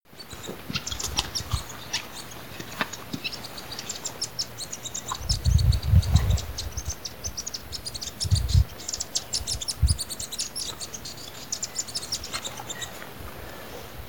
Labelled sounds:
Green-bearded Helmetcrest (Oxypogon guerinii)
- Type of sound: call
- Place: Humedal Laguna de Los Tunjos, PNN Sumapaz, Colombia
- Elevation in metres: 3700
- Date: 2020-01-12 07:30